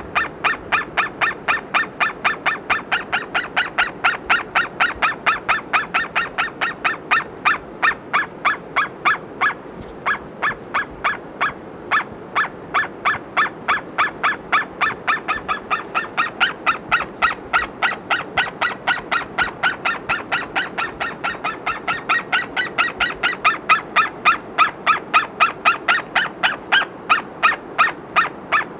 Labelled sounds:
Bearded Guan (Penelope barbata)